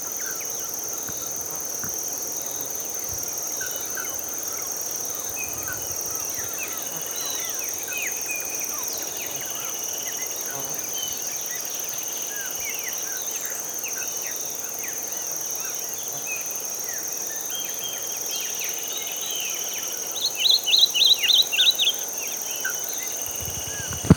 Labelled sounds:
Southern Yellowthroat (Geothlypis velata)
- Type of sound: song